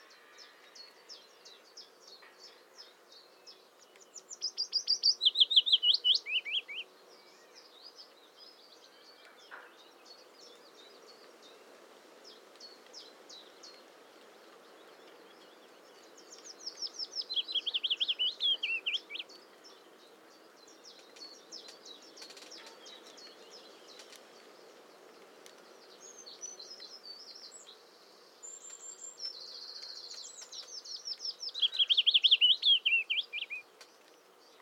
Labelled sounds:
Willow Warbler (Phylloscopus trochilus)
- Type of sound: song